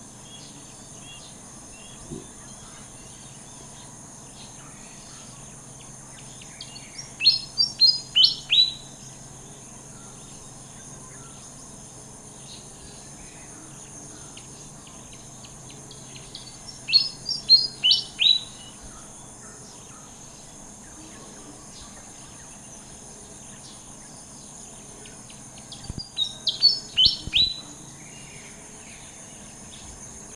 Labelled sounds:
Malaysian Pied Fantail (Rhipidura javanica)
- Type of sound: song